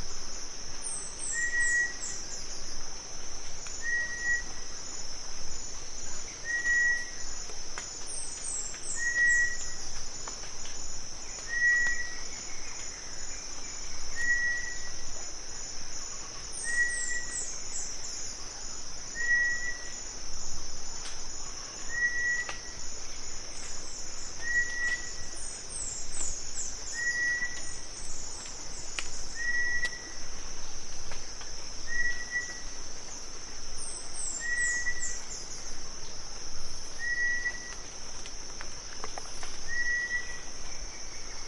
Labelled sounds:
Bartlett's Tinamou (Crypturellus bartletti)
- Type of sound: song